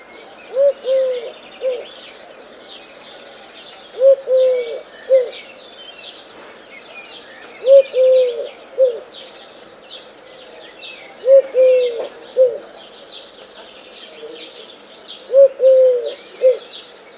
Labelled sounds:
Eurasian Collared Dove (Streptopelia decaocto)
- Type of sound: song
- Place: Gerani, Chania, Crete, Greece
- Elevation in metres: 10
- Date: 2013-05-09 07:00
- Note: Lito Beach Hotel